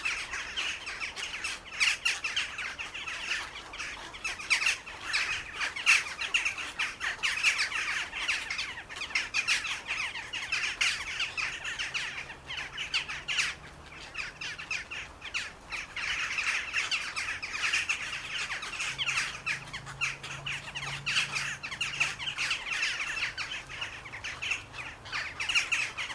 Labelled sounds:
Western Jackdaw (Coloeus monedula)
- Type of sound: call